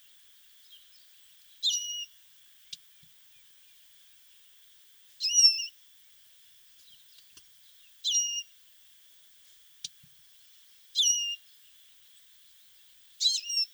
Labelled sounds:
Lesser Goldfinch (Spinus psaltria)
- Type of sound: call
- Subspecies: psaltria
- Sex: female
- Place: San Pablo Etla, San Pablo Etla, Oaxaca, Mexico
- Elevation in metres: 2300
- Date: 2023-07-01 06:09